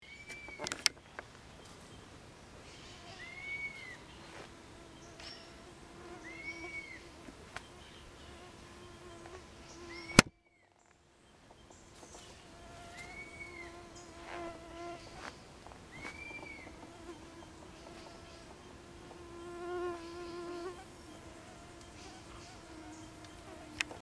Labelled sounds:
Dusky-capped Flycatcher (Myiarchus tuberculifer)
- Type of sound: call
- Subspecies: pallidus
- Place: Cerro Negro, Caripe, Monagas, Venezuela
- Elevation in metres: 1300
- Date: 2014-08-14 11:30
- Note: bird calling inside a coffee plantation at Cerro Negro - lots of mosquitos